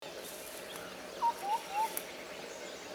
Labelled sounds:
Indian Scimitar Babbler (Pomatorhinus horsfieldii)
- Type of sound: call
- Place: Kakkadampoyil, Malappuram, Kerala, India
- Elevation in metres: 650
- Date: 2014-02-02 07:30